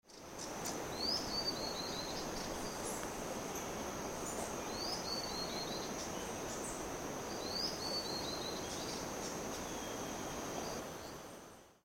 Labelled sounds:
Brown-capped Tyrannulet (Ornithion brunneicapillus)
- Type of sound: call
- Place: Tachira, Paramo de Tama, Betania, Venezuela
- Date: 2008-08-08